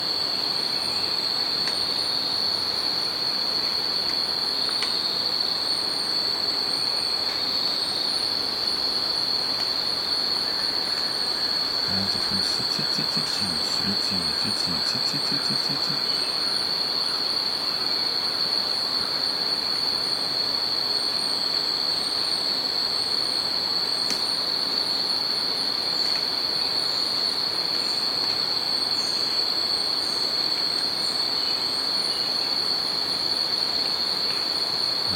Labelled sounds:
Olive-striped Flycatcher (Mionectes olivaceus)
- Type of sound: song
- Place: RAF5, Colombia
- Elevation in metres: 1526
- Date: 2019-02-23 06:28